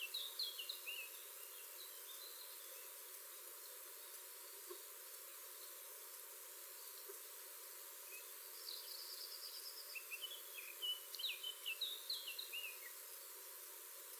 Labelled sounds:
Eurasian Blackcap (Sylvia atricapilla)
- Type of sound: song